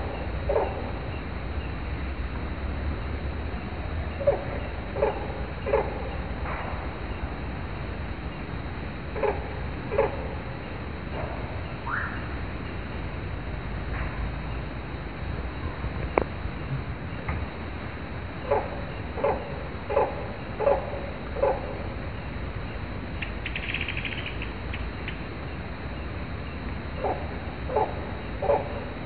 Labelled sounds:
Great Blue Turaco (Corythaeola cristata)
- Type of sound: call